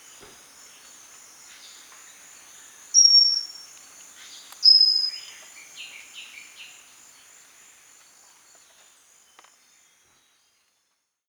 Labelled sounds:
Pygmy Cupwing (Pnoepyga pusilla)
- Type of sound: song